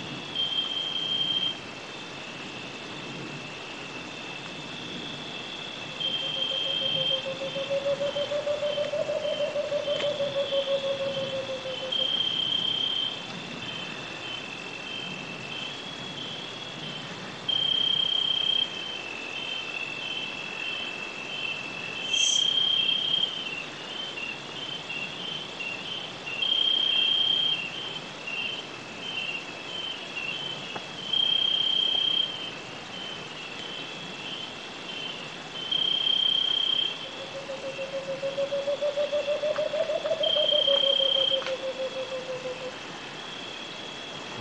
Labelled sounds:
Cinnamon Screech Owl (Megascops petersoni)
- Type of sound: song